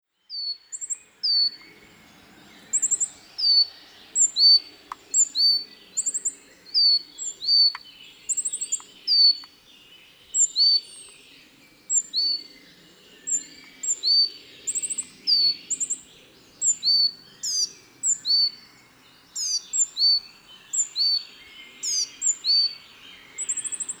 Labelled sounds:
Coal Tit (Periparus ater)
- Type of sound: call
- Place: Naturpark Stromberg-Heuchelberg, Baden-Württemberg, Germany
- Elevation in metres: 340
- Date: 2015-05-31
- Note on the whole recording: Tall Fir trees. Morning in mixed forest